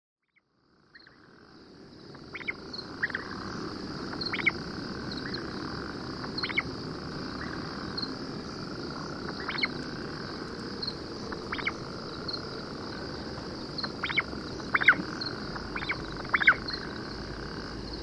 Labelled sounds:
Lichtenstein's Sandgrouse (Pterocles lichtensteinii)
- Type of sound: call, flight call
- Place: Al Ansab, Muscat, Muscat Governorate, Oman
- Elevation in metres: 40
- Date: 2013-12-28 17:00
- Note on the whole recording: Flock of about 10 birds coming to drink at a shallow pool in a Wadi after sunset. At first the arriving birds can be heard, calling after landing about 20m from the waters edge. From there they quietly walked down to the water and drank. After that they walked away from the water again and sat at the side of the pool for a while before flying away, then uttering the calls that can be heard at the end of the recording. The other sounds include amphibians, a host of crickets and some mosquitos. Warm evening with almost no wind. No clouds. Recording not filtered and not shortened. Recording Equipment: Telinga Pro 7 Stereo Dat Mic, Sounddevices 702